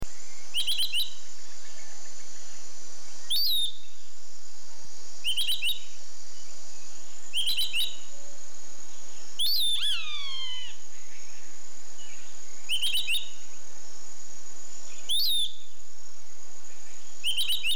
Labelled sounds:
Piratic Flycatcher (Legatus leucophaius)
- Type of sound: Song
- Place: Reserva Ecológica de Guapiaçu, RJ, Brazil
- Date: 2006-10-04 9:30